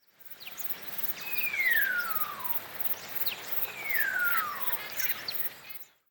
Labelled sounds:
Satin Bowerbird (Ptilonorhynchus violaceus)
- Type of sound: call
- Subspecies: violaceus
- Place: Barren Grounds, New South Wales, Australia
- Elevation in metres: 600
- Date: 2013-11-24 10:30